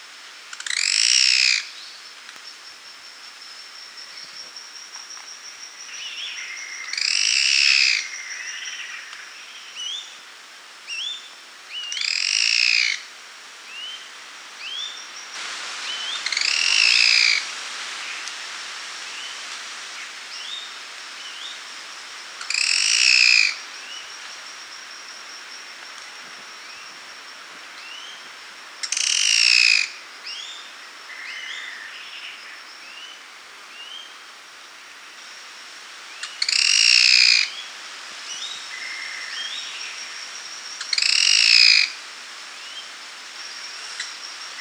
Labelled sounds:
Snethlage's Tody-Tyrant (Hemitriccus minor)